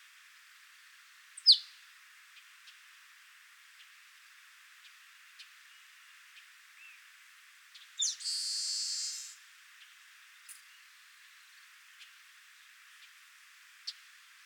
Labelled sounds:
Yellow-winged Blackbird (Agelasticus thilius)